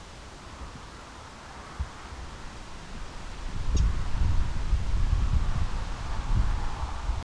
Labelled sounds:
Wilson's Warbler (Cardellina pusilla)
- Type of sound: call
- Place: Cut Bank, Glacier County, Montana, United States
- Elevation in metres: 1100
- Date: 2016-09-11 12:44